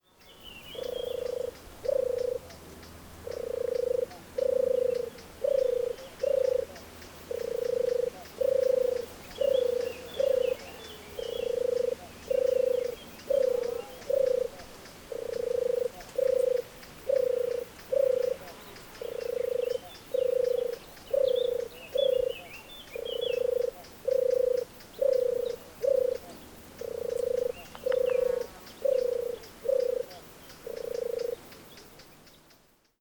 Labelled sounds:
European Turtle Dove (Streptopelia turtur)
- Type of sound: song
- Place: Cagnac-les-Mines, Tarn, Occitanie, France
- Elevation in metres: 320
- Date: 2017-07-20 19:45
- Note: Same bird as XC399795 and XC399796